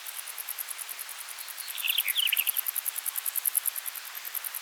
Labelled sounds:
Western Black-eared Wheatear (Oenanthe hispanica)
- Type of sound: song
- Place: Aumelas, Hérault, Occitanie, France
- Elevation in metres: 200
- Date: 2017-06-10 09:00